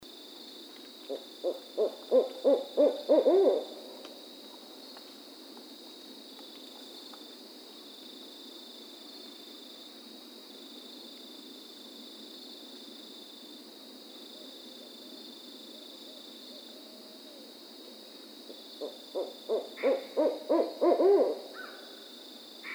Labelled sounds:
Barred Owl (Strix varia)
- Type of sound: duet, song
- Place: Sherbourne NWR, Whiskey Bay Rd, Iberville Par., LA, United States
- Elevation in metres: 4
- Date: 2011-05-06 00:30
- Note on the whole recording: Response to playback from a pair. One of this pair passed overhead six times in response to playback before uttering a sound (the other was not detected until duetting). Perched about 6m up in bottomland forest